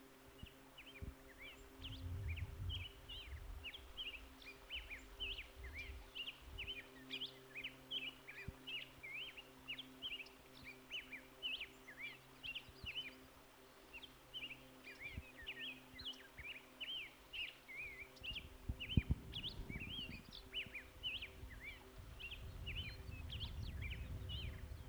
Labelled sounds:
Black-headed Grosbeak (Pheucticus melanocephalus)
- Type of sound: song
- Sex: male
- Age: adult
- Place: MPG Ranch, Missoula County, Montana, United States
- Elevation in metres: 950
- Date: 2021-05-22